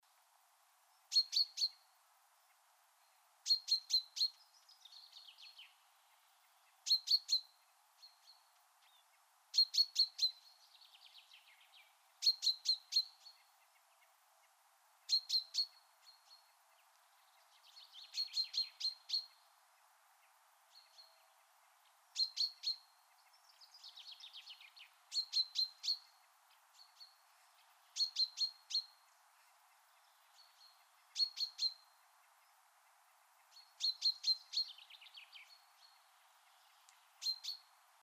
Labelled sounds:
Common Chaffinch (Fringilla coelebs)
- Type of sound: call
- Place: Kampina, Boxtel, Netherlands
- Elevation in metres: 7
- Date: 2011-03-05 11:45
- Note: several birds calling and singing